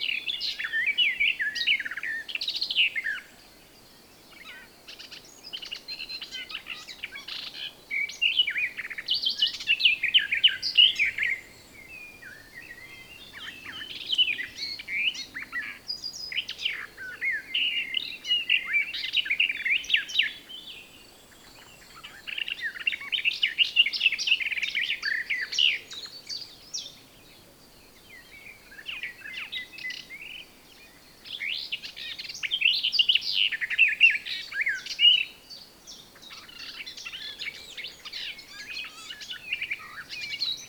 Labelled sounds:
Garden Warbler (Sylvia borin)
- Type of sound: song